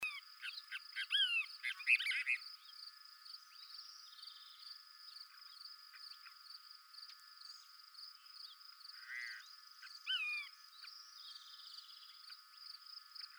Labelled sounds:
Cassin's Kingbird (Tyrannus vociferans)
- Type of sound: song, evening song
- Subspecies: vociferans
- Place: Portal, Arizona, United States
- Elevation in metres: 1400
- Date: 2011-07-12 19:27